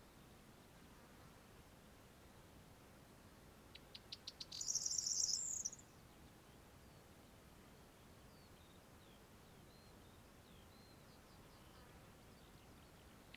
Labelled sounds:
Corn Bunting (Emberiza calandra)
- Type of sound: song